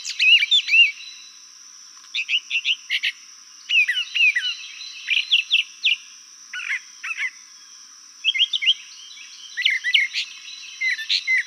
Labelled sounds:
Brown Thrasher (Toxostoma rufum)
- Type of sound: song